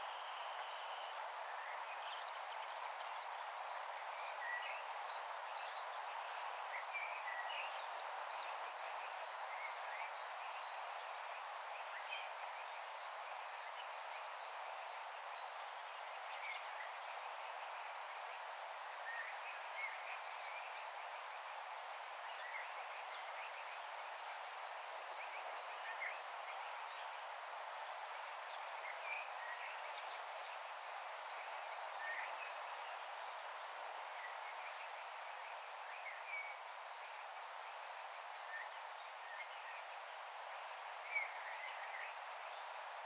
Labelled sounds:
Eurasian Blue Tit (Cyanistes caeruleus)